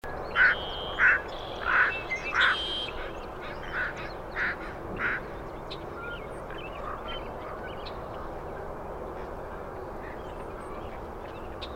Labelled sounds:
American Crow (Corvus brachyrhynchos)
- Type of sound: call
- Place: Island View Beach, Central Saanich, Vancouver Island, BC, Canada
- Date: 2013-03-30 09:45
- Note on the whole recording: NOCR mobbing CORA Recorded on a Marantz PMD661 recorder using a Sennheiser ME66 microphone